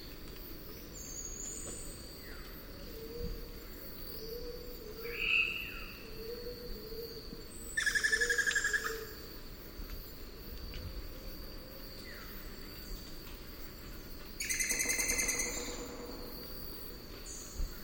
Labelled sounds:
Ashy Woodpecker (Mulleripicus fulvus)
- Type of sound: call